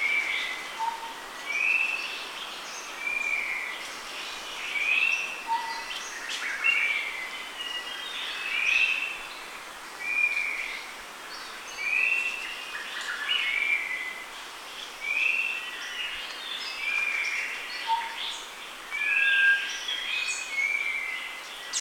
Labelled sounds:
Black-fronted Bushshrike (Chlorophoneus nigrifrons)
- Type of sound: song